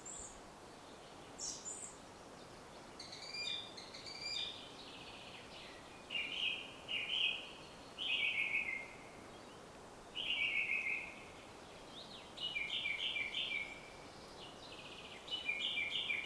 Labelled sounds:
Song Thrush (Turdus philomelos)
- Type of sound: song